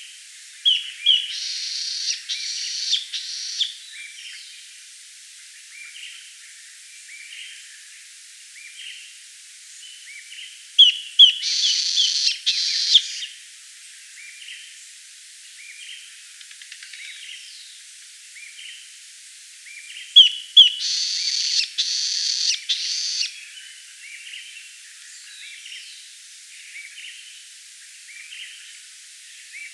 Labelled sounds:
Klages's Antbird (Drymophila klagesi)
- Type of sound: song